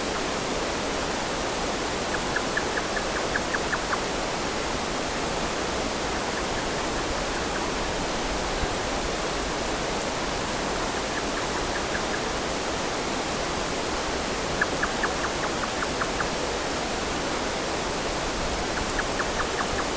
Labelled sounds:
Grey Nightjar (Caprimulgus jotaka)
- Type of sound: song